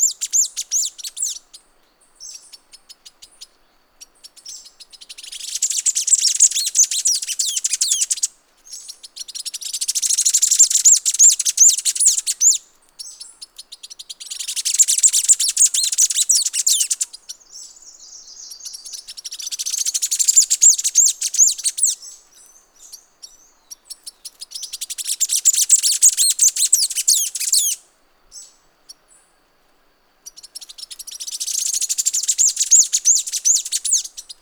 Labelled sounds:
Oleaginous Hemispingus (Sphenopsis frontalis)
- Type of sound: song